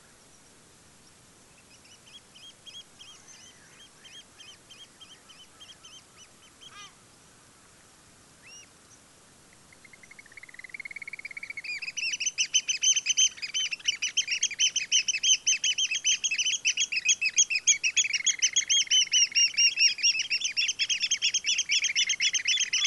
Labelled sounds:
Eurasian Oystercatcher (Haematopus ostralegus)
- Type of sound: flight call
- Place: Ballycotton, County Cork, Ireland
- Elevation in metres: 0
- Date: 2022-07-26 07:00